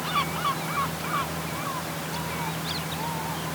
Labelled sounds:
Yellow-legged Gull (Larus michahellis)
- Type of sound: flight call
- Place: Cabanas de Tavira (near Cabanas), Tavira, Faro, Portugal
- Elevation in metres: 0
- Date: 2019-05-25 10:00